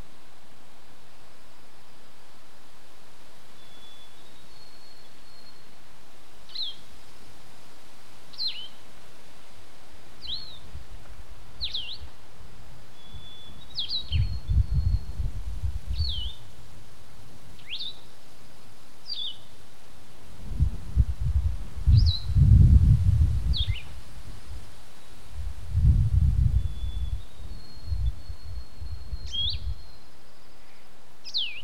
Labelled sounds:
Blue-headed Vireo (Vireo solitarius)